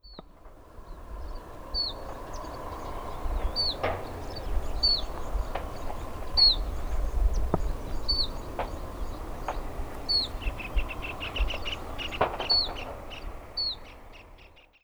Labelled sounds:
Common Chiffchaff (Phylloscopus collybita)
- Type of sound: call
- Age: adult
- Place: Emek HaMayanot (near Tirat Zvi), Yizrael, North District, Israel
- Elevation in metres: -210
- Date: 2023-01-27 08:00
- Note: Calling Chiffchaff in vegetation - small trees / shrubs - bordering a ditch adj. to freshly cut alfalfa field. West of SW corner of Tirat Tsvi fishponds